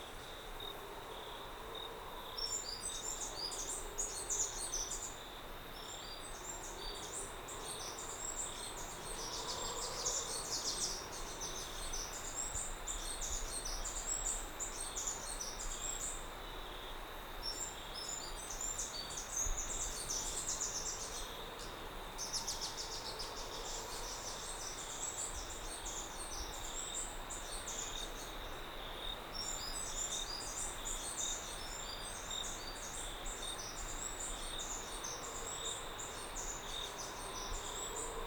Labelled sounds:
Andean Emerald (Uranomitra franciae)
- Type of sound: song
- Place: Parque Regional Barbas-Bremen, Filandia, Quindio. Sector Barbas, Colombia
- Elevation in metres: 1800
- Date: 2007-11-18 09:45
- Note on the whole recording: Ref OHM008A. 0541. Tres individuos en borde de bosque. Vocalización Natural. Bosque montano bajo